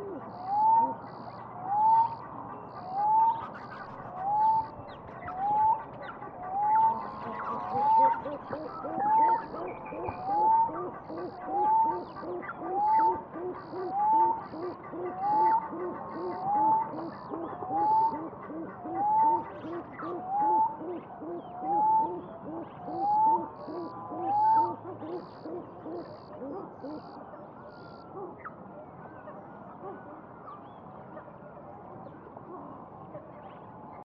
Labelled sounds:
Red-chested Flufftail (Sarothrura rufa)